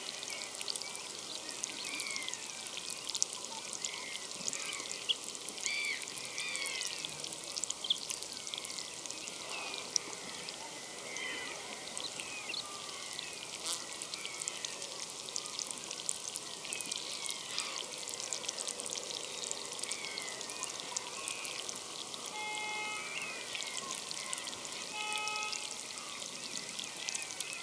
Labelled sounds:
Kentish Plover (Charadrius alexandrinus)